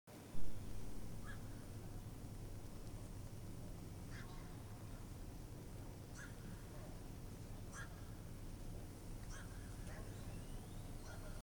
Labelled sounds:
Black-crowned Night Heron (Nycticorax nycticorax)
- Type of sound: nocturnal flight call
- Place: Shanghai, Shang Hai Shi, China
- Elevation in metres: 0
- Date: 2022-05-21 23:14